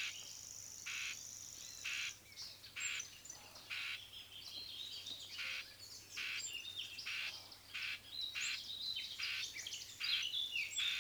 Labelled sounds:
Common Whitethroat (Curruca communis)
- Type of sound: alarm call